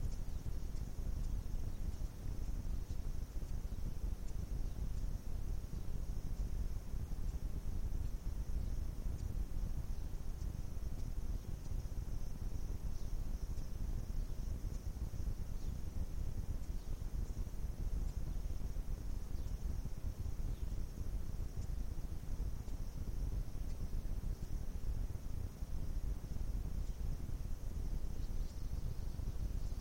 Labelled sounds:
Fawn-breasted Waxbill (Estrilda paludicola)
- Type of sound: call
- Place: Lake Victoria Serena Resort, Kyadondo, Mpigi, Central Region, Uganda
- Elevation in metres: 1200
- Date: 2014-06-17 10:30